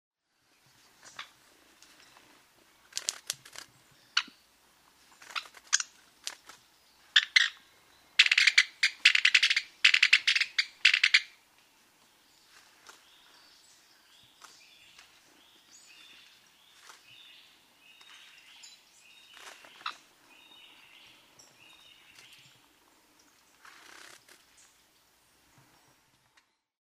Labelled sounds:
Rufous-crowned Tody-Flycatcher (Poecilotriccus ruficeps)
- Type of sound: call
- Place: Chamicero del Perijá Proaves Reserve, Cesar, Colombia
- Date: 2021-11-11 17:00